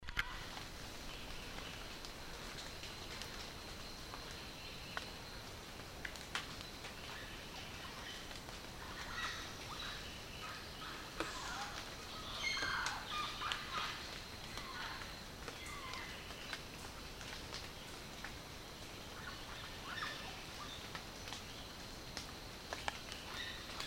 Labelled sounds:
Southern Mealy Amazon (Amazona farinosa)
- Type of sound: call
- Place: Parque Nacional Patuca, Las Marías Abajo forest patch, Olancho, Honduras
- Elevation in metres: 340
- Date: 2014-04-18 07:30
- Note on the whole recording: Edge of tropical rain forest and overgrown pastures